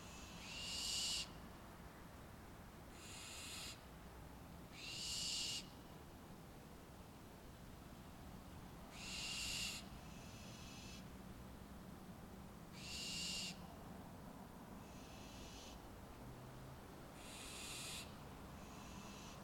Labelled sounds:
Western Barn Owl (Tyto alba)
- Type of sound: begging call